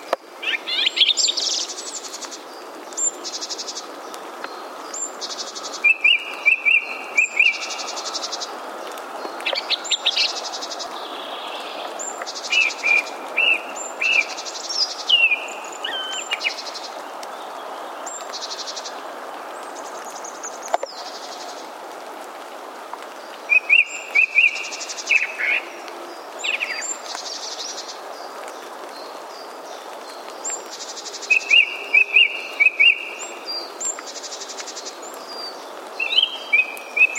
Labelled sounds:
Song Thrush (Turdus philomelos)
- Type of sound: song